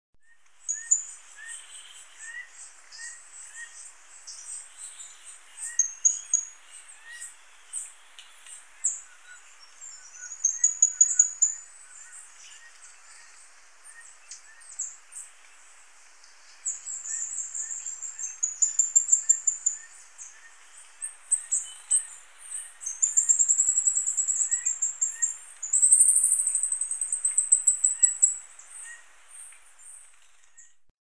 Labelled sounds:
Green-and-black Fruiteater (Pipreola riefferii)
- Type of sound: call, song, calls
- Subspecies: occidentalis
- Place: Pichincha: Tandayapa ridge 3 km SSW Tandayapa, Ecuador
- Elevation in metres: 2250
- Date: 1998-05-09